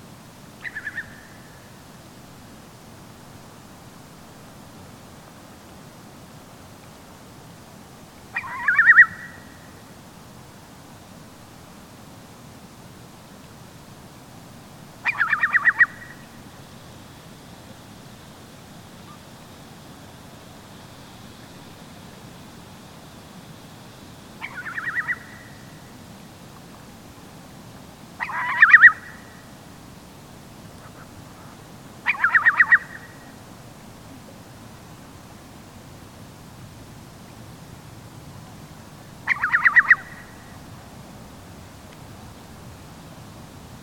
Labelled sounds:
Eurasian Curlew (Numenius arquata)
- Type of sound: alarm call